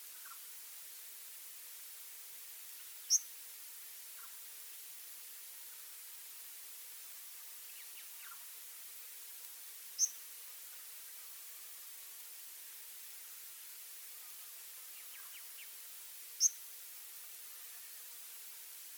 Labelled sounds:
Crowned Slaty Flycatcher (Griseotyrannus aurantioatrocristatus)
- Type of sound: call